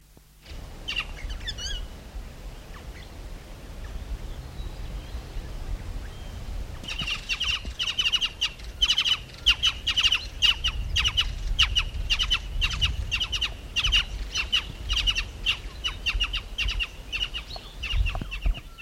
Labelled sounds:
Eastern Bluebonnet (Northiella haematogaster)
- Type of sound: call
- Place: 30 km N of Deniliquin, NSW, Australia
- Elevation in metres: 30
- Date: 2000-01-02
- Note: Previously published on AVoCet as AV5350. Certainty: 100%. ID determined by: not specifically indicated; recordist normally sees birds recorded and indicates if any question; matches cut in FGAB. GPS: GeoHack